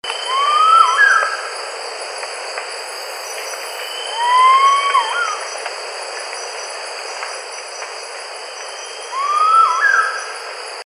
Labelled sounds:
Gould's Frogmouth (Batrachostomus stellatus)
- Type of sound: song
- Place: Way Kambas NP, Lampung, Sumatra, Indonesia
- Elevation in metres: 50
- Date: 2009-07-09